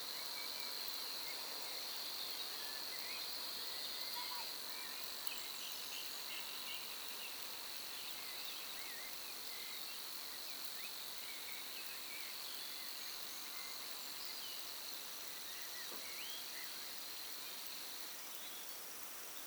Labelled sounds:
Savi's Warbler (Locustella luscinioides)